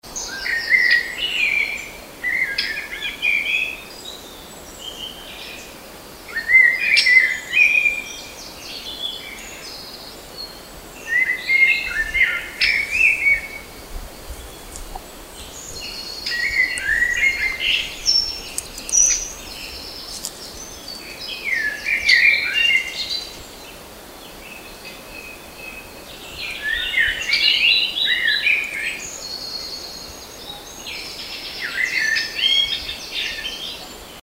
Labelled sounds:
Common Blackbird (Turdus merula)
- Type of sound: song
- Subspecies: merula
- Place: Domaine du Rey, Lignairolles, France
- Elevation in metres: 300
- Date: 2011-05-13